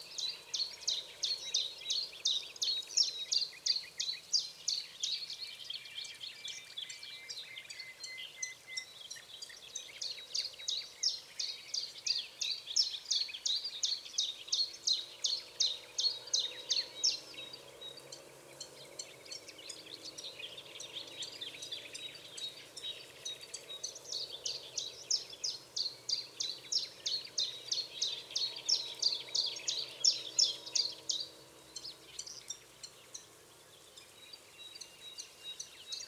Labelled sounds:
Common Chiffchaff (Phylloscopus collybita)
- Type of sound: song